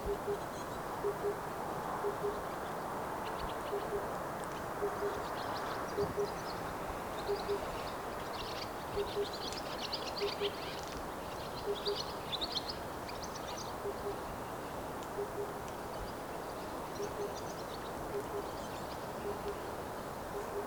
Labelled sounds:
Oriental Cuckoo (Cuculus optatus)
- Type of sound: song
- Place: Rechka Mishiha village at Baikal Ringing Station, Tankhoy, Irkutsk, Russian Federation
- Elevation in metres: 461
- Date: 2018-05-27 18:06